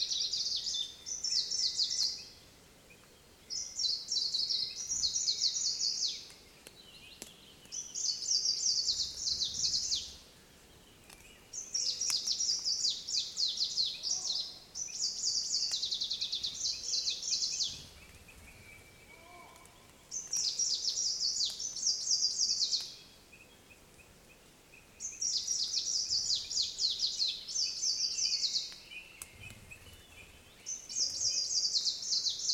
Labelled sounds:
Greenish Warbler (Phylloscopus trochiloides)
- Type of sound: song